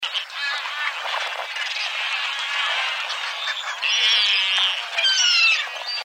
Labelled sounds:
Shy Albatross (Thalassarche cauta)
- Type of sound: call
- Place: South Bay, approx 7 km S, near Kaikoura, South Island, New Zealand
- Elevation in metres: 0
- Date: 2010-03-12 07:45
- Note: Lifted from video. Several individuals gathered around fishing boat to scavange scraps. Cackling from Cape Petrels and final loud call from Kelp Gull